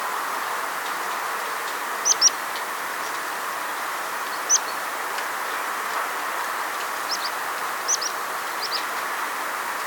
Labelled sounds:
Meadow Pipit (Anthus pratensis)
- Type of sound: anthropogenic, flight call
- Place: Great Britain (near Shirley), West Midlands, England, United Kingdom
- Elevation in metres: 130
- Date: 2021-11-03 06:00
- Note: No modifications to recording of Meadow Pipit calls made on passage over a suburban garden. The calls were quite loud indicating the bird(s) were were probably no more than 200 meters above the garden. Always difficult to judge the numbers when you have not witnessed the birds in the recording. Experience tells that not all Meadow Pipits passing over the garden call and also that flocks can be larger than the number of calls heard/recorded